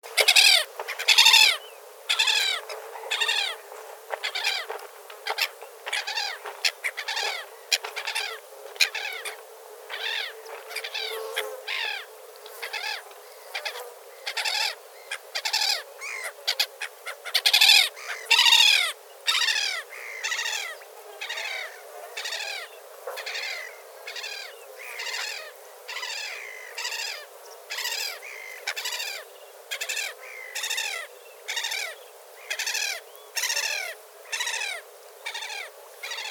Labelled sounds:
Black-headed Gull (Chroicocephalus ridibundus)
- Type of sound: call, flight call
- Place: Novocheboksarsk, gorod Novocheboksarsk, Chuvash Republic, Russian Federation
- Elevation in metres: 60
- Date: 2014-07-13 10:30